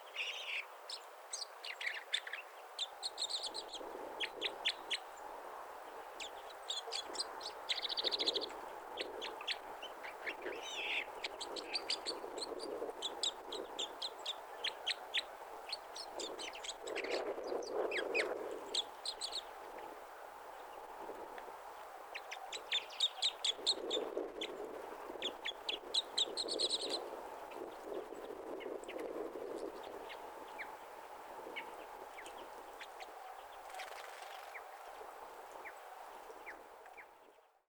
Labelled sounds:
Two-barred Crossbill (Loxia leucoptera)
- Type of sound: song